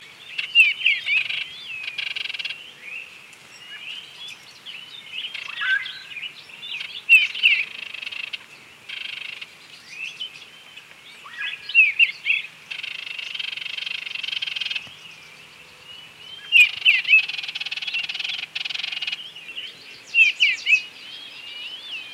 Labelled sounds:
Eastern Bluebird (Sialia sialis)
- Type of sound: song
- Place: Cerro de San Juan, Nayarit, Mexico
- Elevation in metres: 1000
- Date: 2002-04-06 09:00
- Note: ID certainty 100%. (Archiv. tape 147 side A track 26 seq. A)